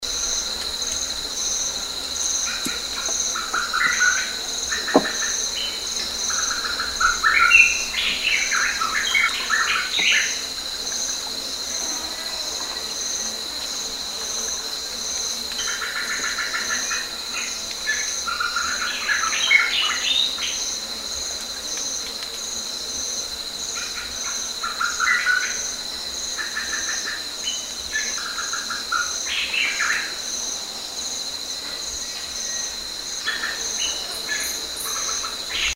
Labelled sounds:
Little Greenbul (Eurillas virens)
- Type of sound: call, song
- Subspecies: virens
- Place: Lake Barombi Mbo, Cameroon
- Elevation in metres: 700
- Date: 2012-03-28